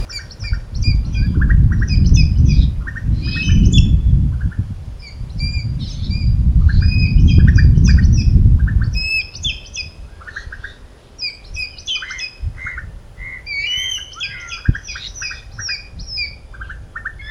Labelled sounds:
Changeable Hawk-Eagle (Nisaetus cirrhatus)
- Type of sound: call
- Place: Pasir Ris Park, Singapore
- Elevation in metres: 10
- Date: 2021-06-13 12:30
- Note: A dark morph bird calling as it was mobbed by crows and a koel